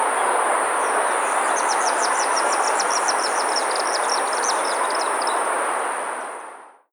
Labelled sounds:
Short-tailed Swift (Chaetura brachyura)
- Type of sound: flight call
- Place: Metropolitan Park, Panama city, Panama
- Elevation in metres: 100
- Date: 2019-01-28 17:30